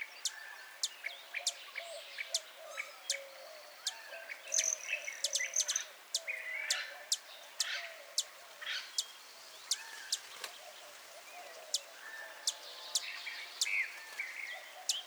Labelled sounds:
Broad-tailed Hummingbird (Selasphorus platycercus)
- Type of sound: call